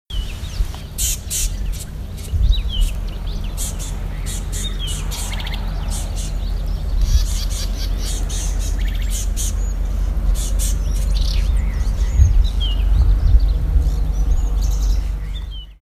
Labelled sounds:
Rattling Cisticola (Cisticola chiniana)
- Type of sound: alarm call, call, song
- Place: Arumeru, Arusha Region, Tanzania
- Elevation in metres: 1400
- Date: 2017-11-02 09:00